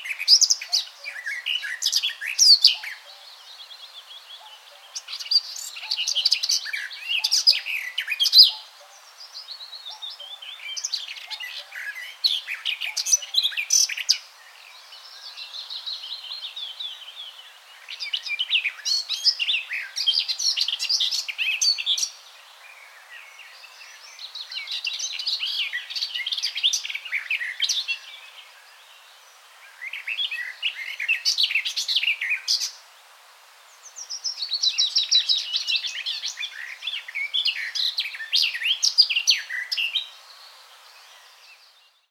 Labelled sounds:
Garden Warbler (Sylvia borin)
- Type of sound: song